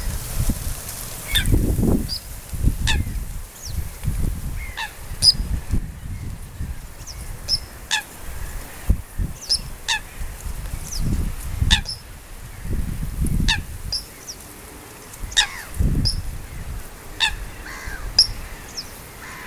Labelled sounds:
Eurasian Coot (Fulica atra)